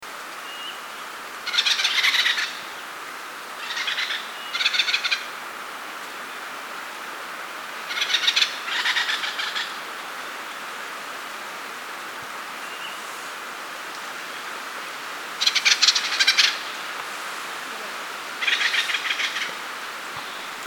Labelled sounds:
Acorn Woodpecker (Melanerpes formicivorus)
- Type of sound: call
- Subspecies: striatipectus
- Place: Savegre Mountain Lodge, Savegre Valley, San José, Costa Rica
- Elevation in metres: 2500
- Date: 2016-12-15 08:18